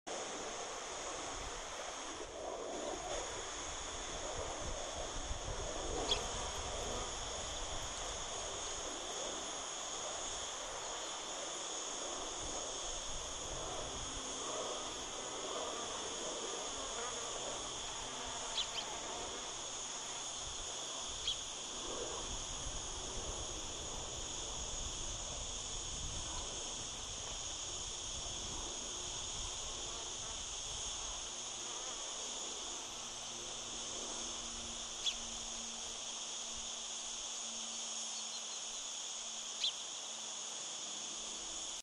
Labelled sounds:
House Sparrow (Passer domesticus)
- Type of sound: call
- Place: refugio de la serpiente, estepa, Sevilla, Andalucía, Spain
- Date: 2015-07-17